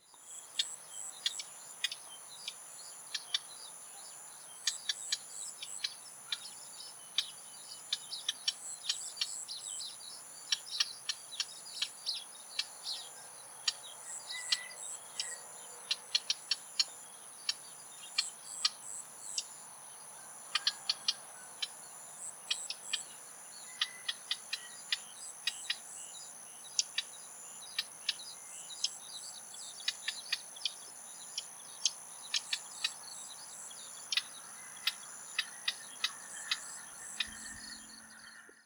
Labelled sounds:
Thick-billed Warbler (Arundinax aedon)
- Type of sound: call
- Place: That Luang lake & fields, Vientiane Prefecture, Laos
- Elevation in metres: 170
- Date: 2021-10-22 09:30
- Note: Migrant calling from low in dense bushes. Dusky Warbler is the slightly sharper "tchick" call heard throughout